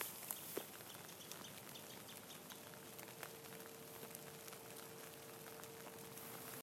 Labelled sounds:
Winter Wren (Troglodytes hiemalis)
- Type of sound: call
- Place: Fort Rodd Hill, Colwood, Vancouver Island, BC, Canada
- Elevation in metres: 20
- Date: 2018-12-09 13:30